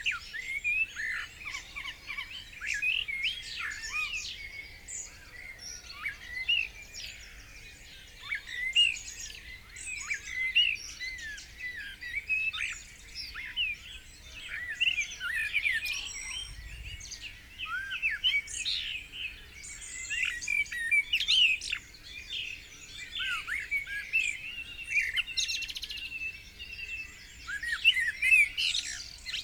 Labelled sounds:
Common Blackbird (Turdus merula)
- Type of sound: song